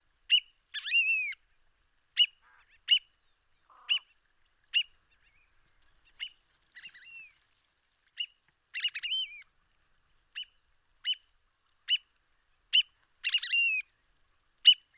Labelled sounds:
American Oystercatcher (Haematopus palliatus)
- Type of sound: alarm call
- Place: Paredones, Ahome, Sinaloa, Mexico
- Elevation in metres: 0
- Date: 2020-06-25 20:00
- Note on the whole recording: close to the nest